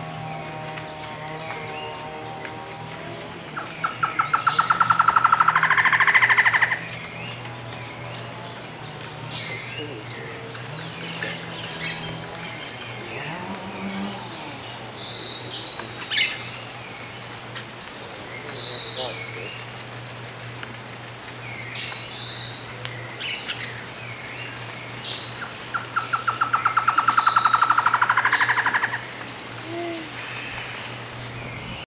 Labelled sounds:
Black-headed Trogon (Trogon melanocephalus)
- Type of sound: song